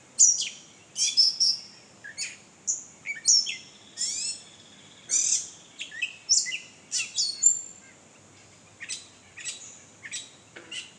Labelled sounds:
Grey Catbird (Dumetella carolinensis)
- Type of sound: song